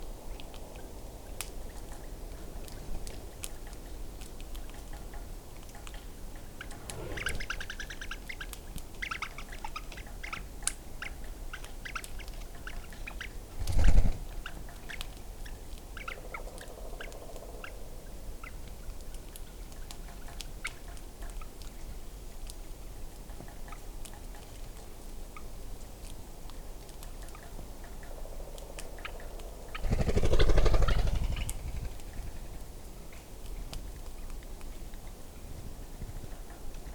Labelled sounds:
Siberian Jay (Perisoreus infaustus)
- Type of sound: call
- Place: Lavskrikeleden, Fulufjällets nationalpark, Älvdalen, Dalarna, Sweden
- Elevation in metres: 750
- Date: 2021-03-08 09:14
- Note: Läten av typen socialt småsnack